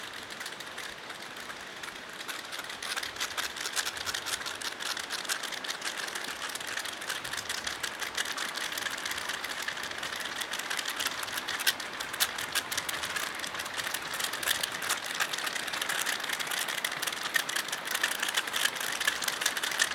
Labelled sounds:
Oilbird (Steatornis caripensis)
- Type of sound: call, flight call
- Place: Charazani (near Tuiluni), Bautista Saavedra, Departamento de La Paz, Bolivia
- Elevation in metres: 2600
- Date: 2021-12-12 23:08
- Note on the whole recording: Very late in the evening about 50 birds flying over a lick making clicking noise